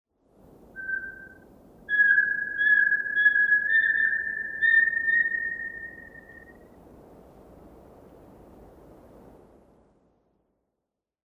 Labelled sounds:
Eurasian Pygmy Owl (Glaucidium passerinum)
- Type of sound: song
- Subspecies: passerinum
- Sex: male
- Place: Gmina Płaska (near Serwy), augustowski, podlaskie, Poland
- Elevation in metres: 140
- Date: 2022-02-08 06:00